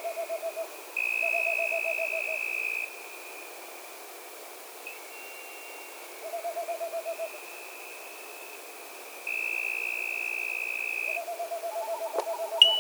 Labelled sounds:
White-throated Screech Owl (Megascops albogularis)
- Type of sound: song